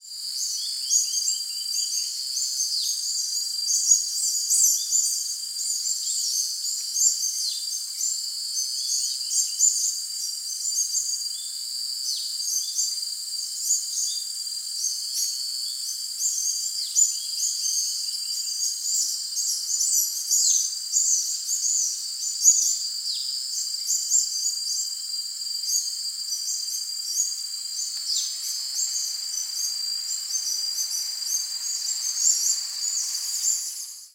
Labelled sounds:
Sooty Barbet (Caloramphus hayii)
- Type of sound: call
- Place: Panti Bird Sanctuary, Johor, Malaysia
- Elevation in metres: 10
- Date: 2022-08-07 11:00